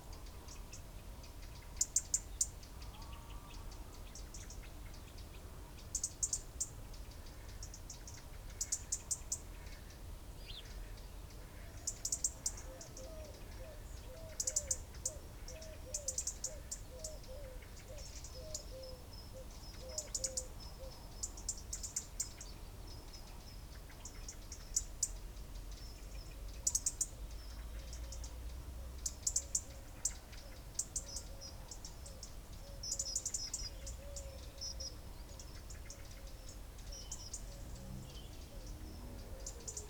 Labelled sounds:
European Robin (Erithacus rubecula)
- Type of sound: call